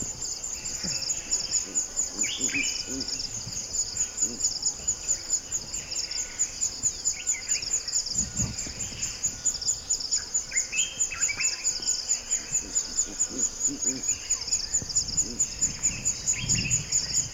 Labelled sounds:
Dark-capped Bulbul (Pycnonotus tricolor)